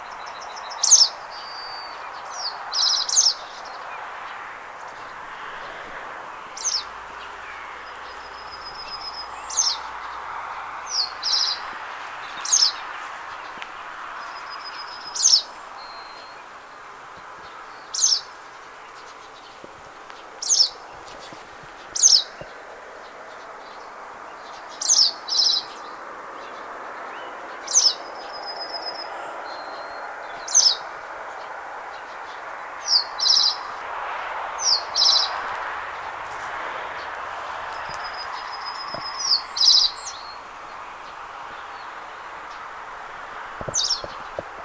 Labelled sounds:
Common Reed Bunting (Emberiza schoeniclus)
- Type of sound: call
- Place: Sågdammen, Skultuna, Sweden
- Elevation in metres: 40
- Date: 2019-04-30 19:00